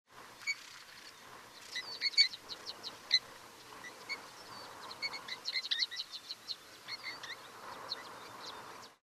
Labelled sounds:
Quailfinch (Ortygospiza atricollis)
- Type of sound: call
- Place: Ladysmith area, Kwazulu-Natal, South Africa
- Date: 2014-10-26 11:00